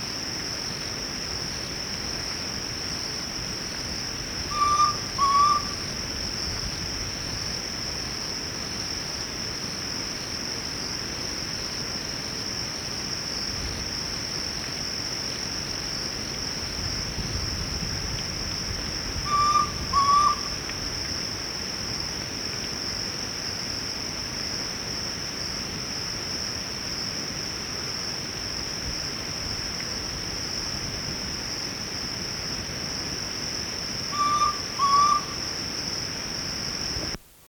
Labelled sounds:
White-throated Antpitta (Grallaria albigula)
- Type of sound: song